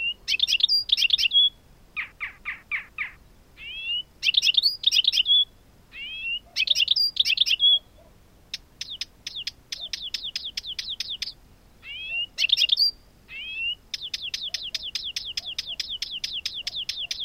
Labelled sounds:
Blyth's Reed Warbler (Acrocephalus dumetorum)
- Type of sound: song